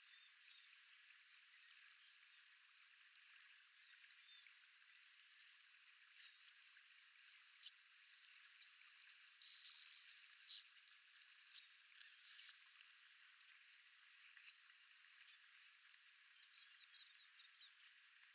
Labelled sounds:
Savannah Sparrow (Passerculus sandwichensis)
- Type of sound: song